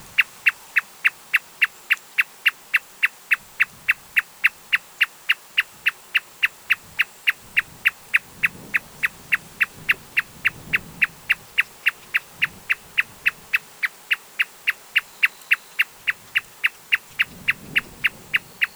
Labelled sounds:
Marsh Tapaculo (Scytalopus iraiensis)
- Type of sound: canto